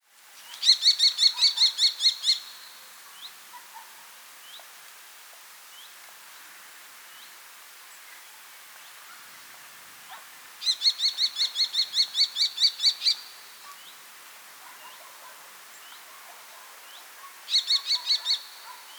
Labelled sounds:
Common Kestrel (Falco tinnunculus)
- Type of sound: flight call
- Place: Gmina Limanowa (near Limanowa), limanowski, małopolskie, Poland
- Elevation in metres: 500
- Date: 2019-08-07 14:25
- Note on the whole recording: Mountain area, high pass filter 2800 Hz 12 dB, ZOOM H1n